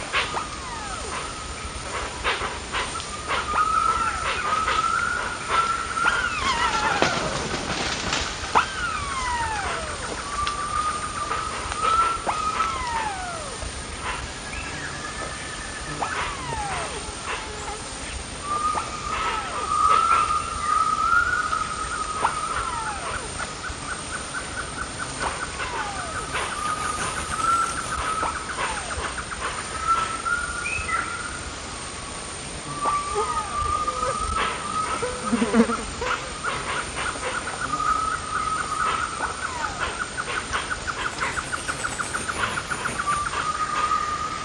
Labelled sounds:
Wattled Curassow (Crax globulosa)